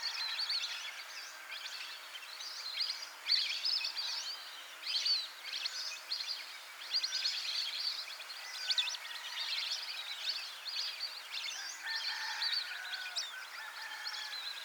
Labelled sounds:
Lesser Whistling Duck (Dendrocygna javanica)
- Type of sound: call